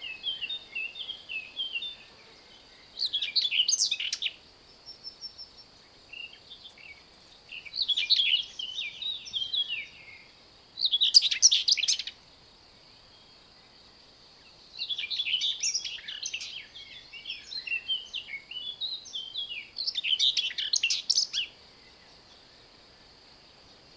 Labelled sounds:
Common Whitethroat (Curruca communis)